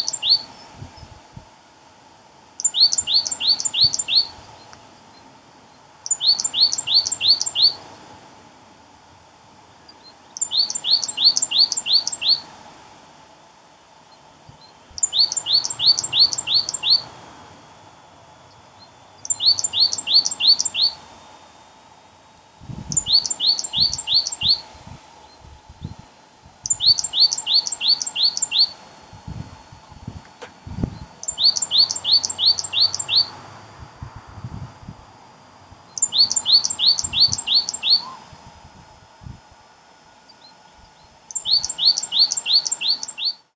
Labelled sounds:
Coal Tit (Periparus ater)
- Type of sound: song